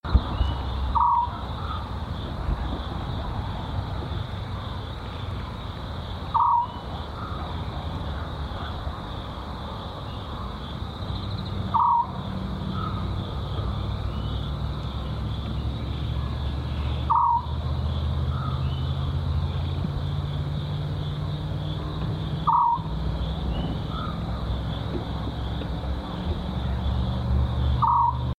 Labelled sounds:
African Scops Owl (Otus senegalensis)
- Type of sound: call
- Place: Adelaide (near Bedford), Amatole, Eastern Cape, South Africa
- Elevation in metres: 800
- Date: 2014-08-24 21:00